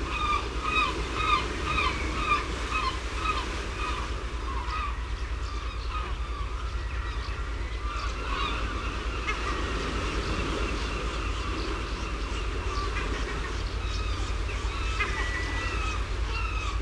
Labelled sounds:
Common House Martin (Delichon urbicum)